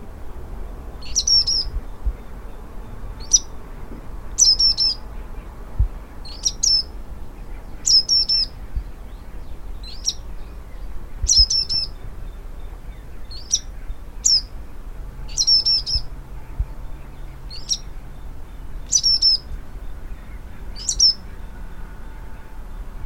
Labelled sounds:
Ochraceous-breasted Flycatcher (Nephelomyias ochraceiventris)
- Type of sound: dawn song